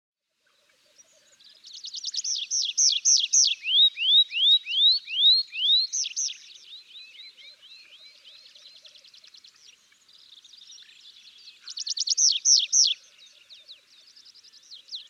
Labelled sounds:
Tree Pipit (Anthus trivialis)
- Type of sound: song
- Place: Le Dévoluy, Hautes-Alpes, Provence-Alpes-Côte d'Azur, France
- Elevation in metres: 1000
- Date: 2011-05-17